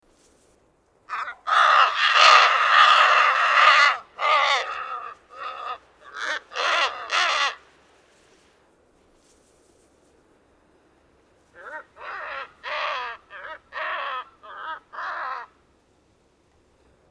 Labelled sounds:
Wattled Ibis (Bostrychia carunculata)
- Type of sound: call
- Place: Bishangari, Lake Langano, Ethiopia
- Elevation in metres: 1600
- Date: 2014-12-28 16:45
- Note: calls from a small flock flushing off an open, grazed grassland adjacent to primary forest